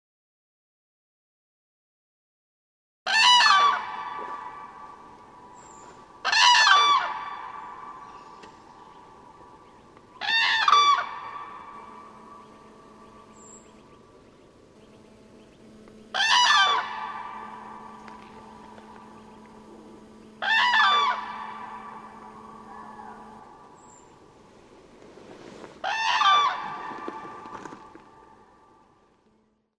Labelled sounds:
Common Crane (Grus grus)
- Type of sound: call
- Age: adult
- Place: Fräkenkärrets NR, Nyköping Municipality, Södermanlands län, Sweden
- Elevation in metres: 40
- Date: 2020-03-27 17:54